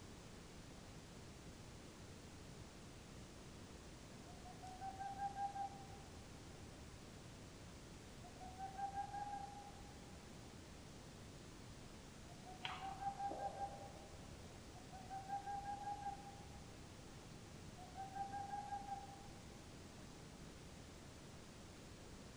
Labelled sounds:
Boreal Owl (Aegolius funereus)
- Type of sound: song